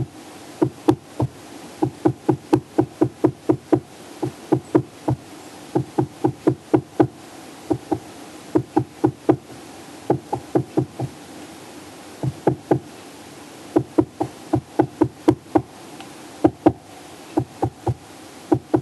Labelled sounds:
Black Woodpecker (Dryocopus martius)
- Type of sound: drumming